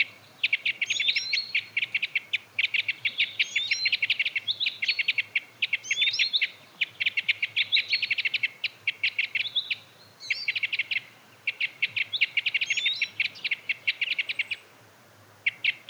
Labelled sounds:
Parrot Crossbill (Loxia pytyopsittacus)
- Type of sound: excitement call